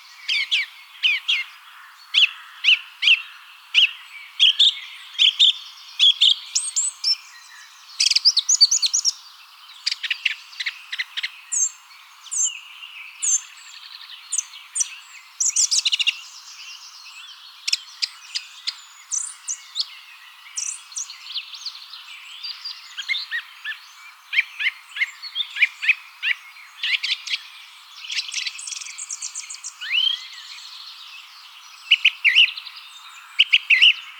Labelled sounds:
Song Thrush (Turdus philomelos)
- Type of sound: song